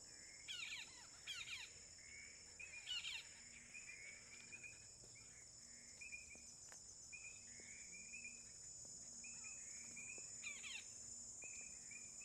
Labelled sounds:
Black-lored Babbler (Turdoides sharpei)
- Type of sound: call
- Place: Rift Valley Resort, Lake Naivasha, Kenya
- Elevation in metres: 2100
- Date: 2014-12-08 18:30
- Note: Bpth Black-lored Babblers and Arrow-marked Babblers common in the area. Late evening, with reed frogs in background